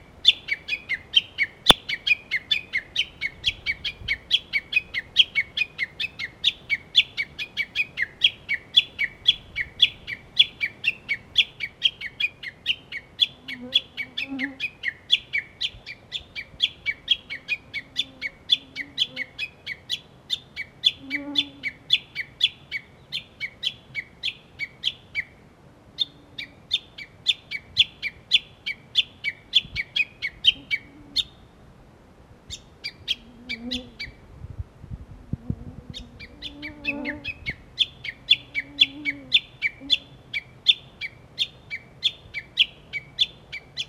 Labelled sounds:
Japanese Bush Warbler (Horornis diphone)
- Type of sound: song